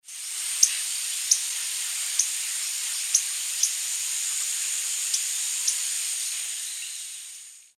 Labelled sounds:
White-tailed Goldenthroat (Polytmus guainumbi)
- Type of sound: song
- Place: Estancia Caparu, Santa Cruz, Bolivia
- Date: 2006-04-16